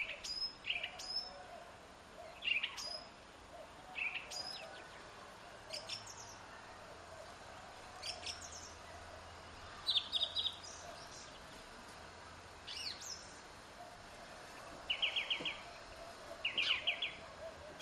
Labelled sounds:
Song Thrush (Turdus philomelos)
- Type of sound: song